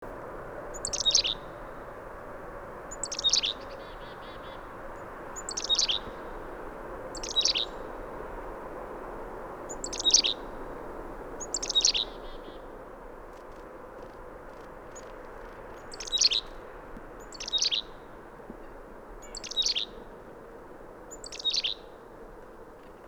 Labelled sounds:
Black-capped Chickadee (Poecile atricapillus)
- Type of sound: gargle call
- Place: Kettle Moraine State Park, South Unit, Waukesha Co., Wisconsin, United States
- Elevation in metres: 270
- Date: 2010-01-16 10:00